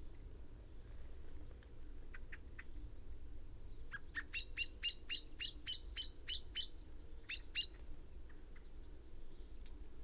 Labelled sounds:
Common Blackbird (Turdus merula)